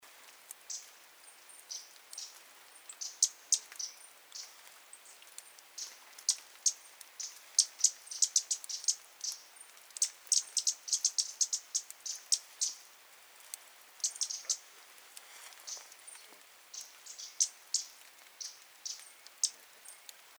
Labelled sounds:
Black-crested Warbler (Myiothlypis nigrocristata)
- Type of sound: call
- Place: Huancabamba, Piura, Peru
- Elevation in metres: 2900
- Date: 2014-06-12 06:30